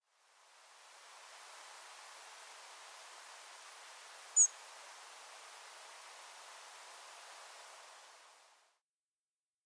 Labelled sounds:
European Robin (Erithacus rubecula)
- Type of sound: nocturnal flight call
- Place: Hällögern; Västerbotten, Sweden
- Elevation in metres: 10
- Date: 2020-09-30 04:30